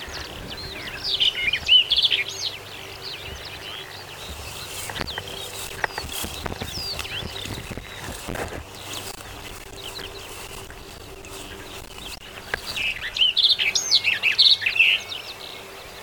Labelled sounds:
Barred Warbler (Curruca nisoria)
- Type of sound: song
- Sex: male
- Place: Turaŭ, Zhytkavichy District, Gomel Region, Belarus
- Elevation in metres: 120
- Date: 2019-05-19 07:30
- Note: from Turov Area, coordinates are NOT the exact location!